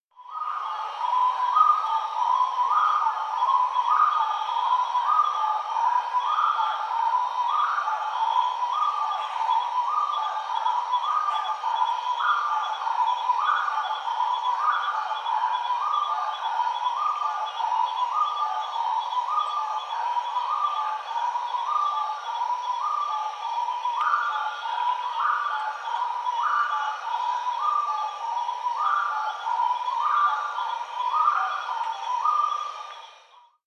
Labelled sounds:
Starred Wood Quail (Odontophorus stellatus)
- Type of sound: song
- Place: Pantiacolla Lodge, Madre de Dios, Peru
- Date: 2009-07-26 18:00
- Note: ID certainty 100%. (Archiv. tape 545 side A track 20 seq. A)